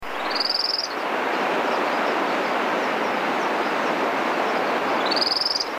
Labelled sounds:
Eye-ringed Thistletail (Asthenes palpebralis)
- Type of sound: song
- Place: Satipo road, Junin, Peru
- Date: 2004-06-12
- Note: Responding playback